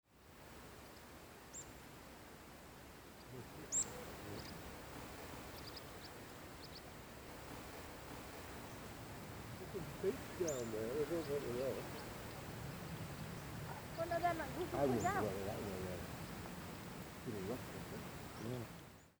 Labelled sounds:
European Rock Pipit (Anthus petrosus)
- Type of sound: flight call
- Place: Harden Quarries, Penistone, South Yorkshire, England, United Kingdom
- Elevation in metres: 400
- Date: 2021-10-09 09:54
- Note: Flight calls of a migrant